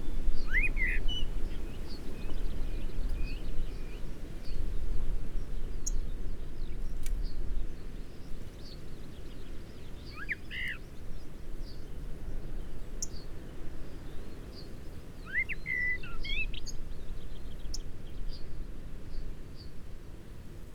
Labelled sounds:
Common Blackbird (Turdus merula)
- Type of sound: song